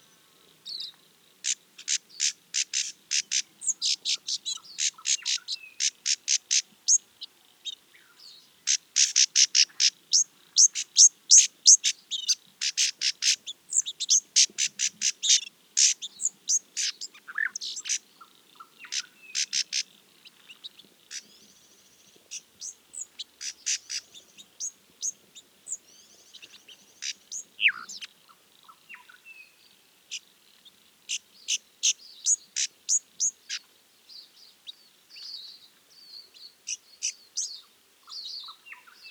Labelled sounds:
Brown Thornbill (Acanthiza pusilla)
- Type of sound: call